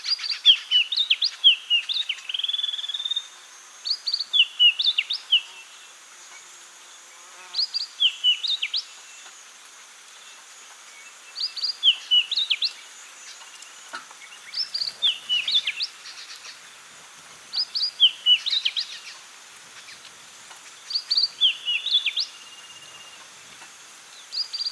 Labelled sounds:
White-browed Scrub Robin (Cercotrichas leucophrys)
- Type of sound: song